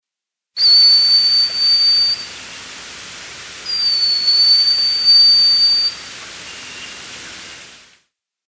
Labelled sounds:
Black-throated Robin (Plesiodryas albonotata)
- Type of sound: song
- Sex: male
- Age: adult
- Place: Tari Gap, above 'Ambua Lodge', Southern Highlands, Papua New Guinea
- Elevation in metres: 2700
- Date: 1993-10-04 07:50